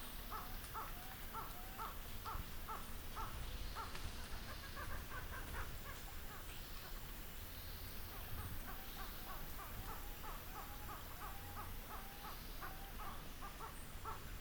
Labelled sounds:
Slaty-tailed Trogon (Trogon massena)
- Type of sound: song